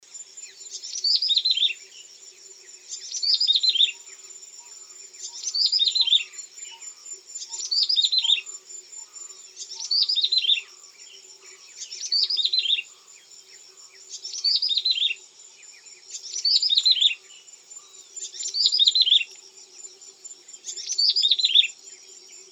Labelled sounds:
Yellow-bellied Prinia (Prinia flaviventris)
- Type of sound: song
- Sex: male
- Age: adult
- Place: Maipo, Hong Kong, China
- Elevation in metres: 0
- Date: 2017-06-24 05:21